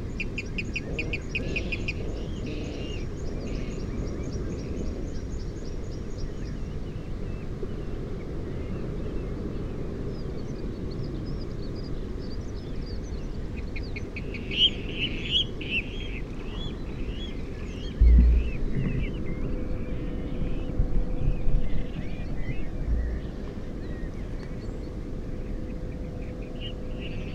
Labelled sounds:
Water Rail (Rallus aquaticus)